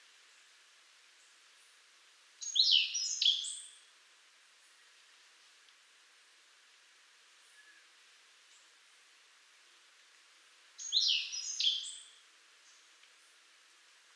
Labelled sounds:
Orange-billed Nightingale-Thrush (Catharus aurantiirostris)
- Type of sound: song